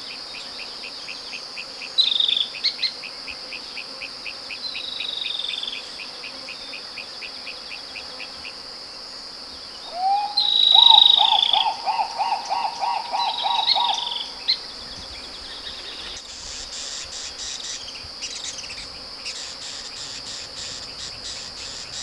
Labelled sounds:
Grey Apalis (Apalis cinerea)